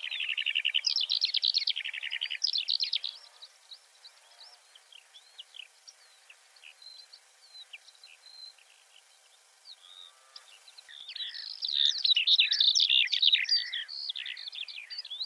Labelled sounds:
Eurasian Skylark (Alauda arvensis)